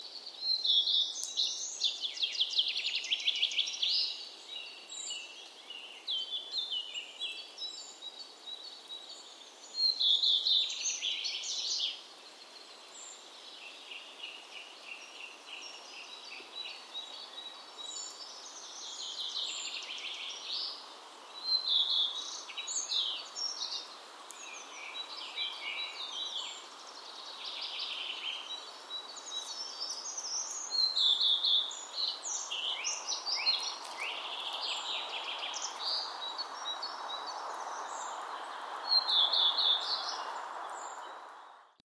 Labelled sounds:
Common Redstart (Phoenicurus phoenicurus)
- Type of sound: song
- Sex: male
- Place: Vouillé, Vienne, Nouvelle-Aquitaine, France
- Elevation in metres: 140
- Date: 2020-05-17 11:30